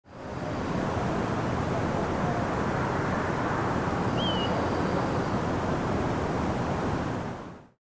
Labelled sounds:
European Golden Plover (Pluvialis apricaria)
- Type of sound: flight call, nocturnal flight call
- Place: Pihlajamäki, Helsinki, Uusimaa, Finland
- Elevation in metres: 40
- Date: 2018-09-09 00:25